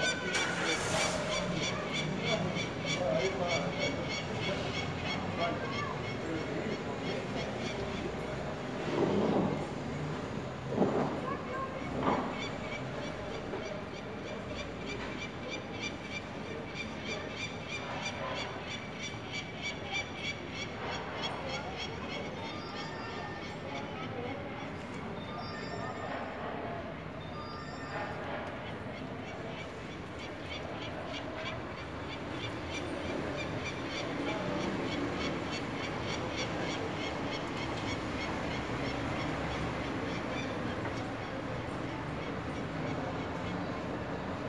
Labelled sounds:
Peregrine Falcon (Falco peregrinus)
- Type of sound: flight call